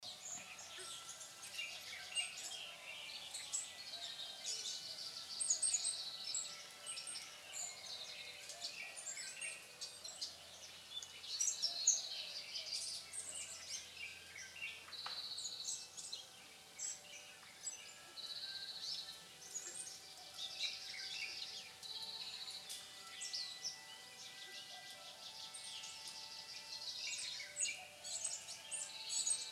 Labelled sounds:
Asian Brown Flycatcher (Muscicapa dauurica)
- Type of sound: subsong
- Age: adult
- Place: Yingzhou Park (North Gate) (near Shanghai), Shang Hai Shi, China
- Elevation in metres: 0
- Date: 2014-05-16 06:29